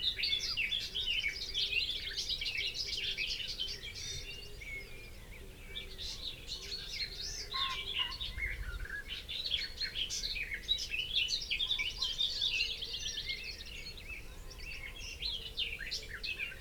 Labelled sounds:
Garden Warbler (Sylvia borin)
- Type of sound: song